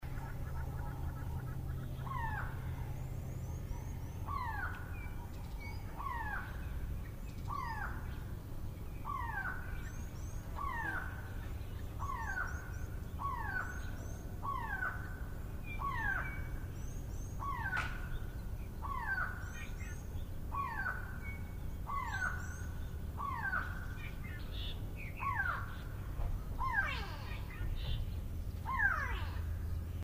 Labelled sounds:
Grey Go-away-bird (Crinifer concolor)
- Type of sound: call
- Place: Hoedspruit, South Africa
- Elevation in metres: 512
- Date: 2008-10-05 08:10